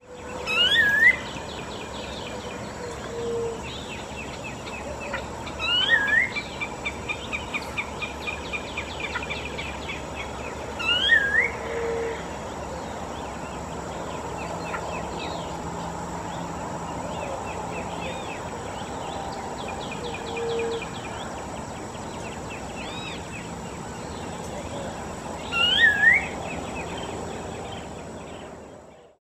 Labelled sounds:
Clay-colored Thrush (Turdus grayi)
- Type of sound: call
- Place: Santa Ana National Wildlife Refuge, Texas, United States
- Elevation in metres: 30
- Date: 2016-04-07 08:24